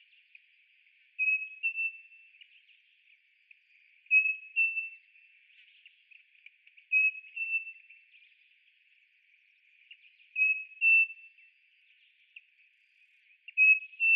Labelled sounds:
Striped Cuckoo (Tapera naevia)
- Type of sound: song